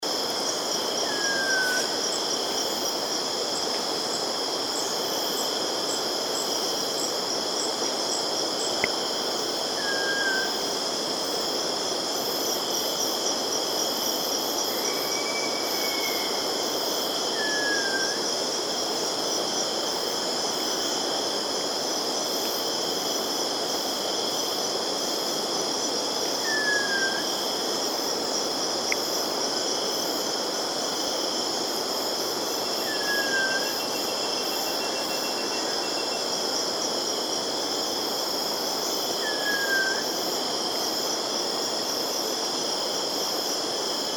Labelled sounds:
Blyth's Frogmouth (Batrachostomus affinis)
- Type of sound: call
- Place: Dong Nai, Tân Phú, Đồng Nai, Vietnam
- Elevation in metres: 120
- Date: 2018-03-23 04:30